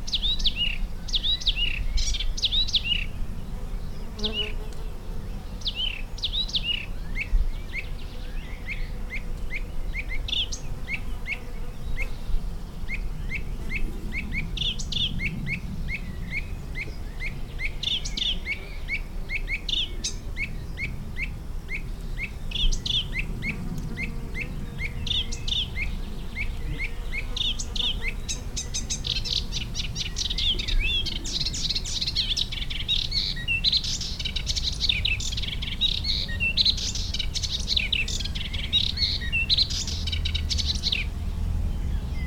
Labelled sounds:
Melodious Warbler (Hippolais polyglotta)
- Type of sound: song